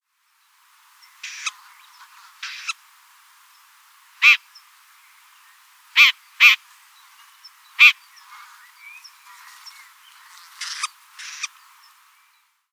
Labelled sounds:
Red-backed Shrike (Lanius collurio)
- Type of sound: call
- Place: Germany Filsberg, Hachelbich, Thueringen, Germany
- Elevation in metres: 310
- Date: 2009-05-23